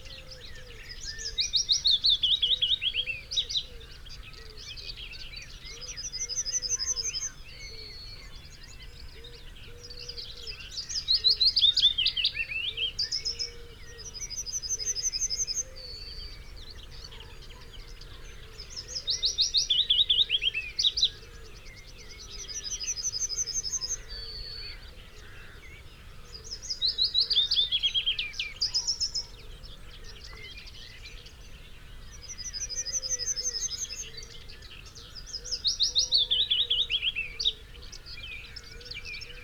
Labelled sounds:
Willow Warbler (Phylloscopus trochilus)
- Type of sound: song